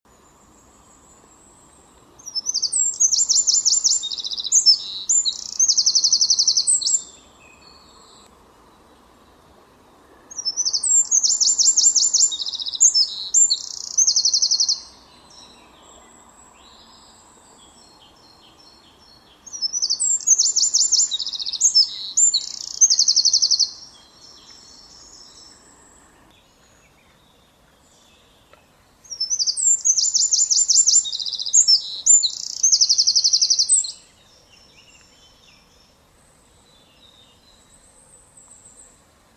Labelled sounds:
Eurasian Wren (Troglodytes troglodytes)
- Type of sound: song
- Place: Parque do Bom Jesus (near Braga), Braga, Braga, Portugal
- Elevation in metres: 400
- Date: 2020-05-25 10:08